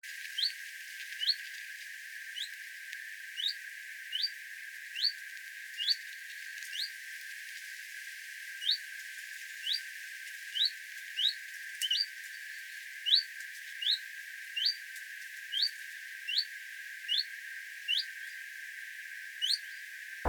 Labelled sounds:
Common Chiffchaff (Phylloscopus collybita)
- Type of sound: call
- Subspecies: abietinus
- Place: Cheboksary, gorod Cheboksary, Республика Чувашская - Чувашия, Russian Federation
- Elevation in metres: 190
- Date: 2016-10-05 09:30